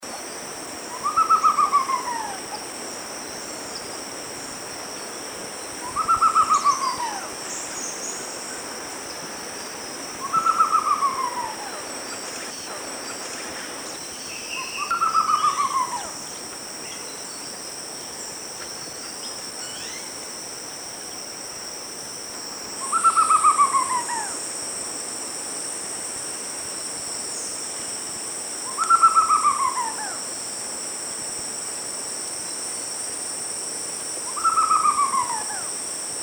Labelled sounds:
Philippine Trogon (Harpactes ardens)
- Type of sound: song
- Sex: male
- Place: Davao City, Davao del Sur, Davao Region, Philippines
- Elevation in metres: 1100
- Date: 1985-03-23 10:40